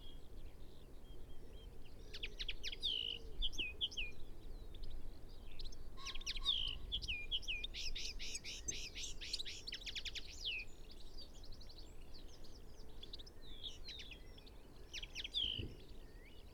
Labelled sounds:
Common Linnet (Linaria cannabina)
- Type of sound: song